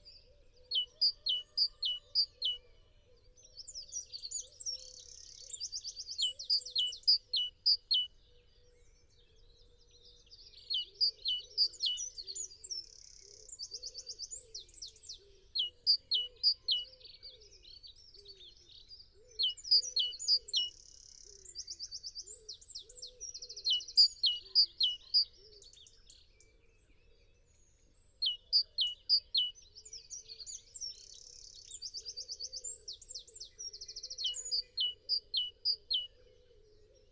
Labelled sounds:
Great Tit (Parus major)
- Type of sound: song